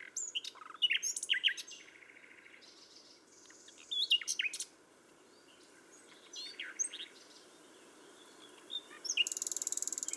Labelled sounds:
Common Nightingale (Luscinia megarhynchos)
- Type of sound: song